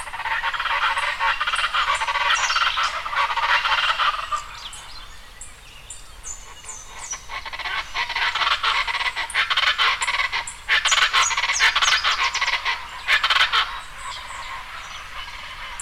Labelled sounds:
West Mexican Chachalaca (Ortalis poliocephala)
- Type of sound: dawn chorus